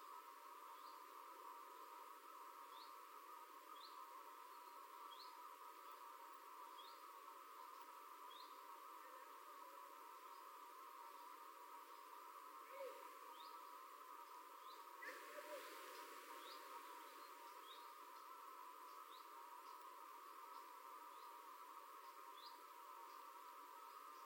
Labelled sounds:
Eurasian Blackcap (Sylvia atricapilla)